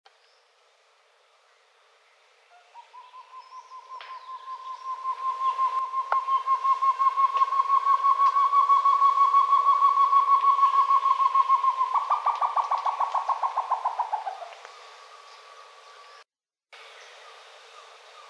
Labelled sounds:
Short-tailed Antthrush (Chamaeza campanisona)
- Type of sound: song
- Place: Reserva Biológica Augusto Ruschi, Santa Teresa, Espirito Santo, Brazil
- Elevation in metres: 800
- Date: 2004-09-08 00:00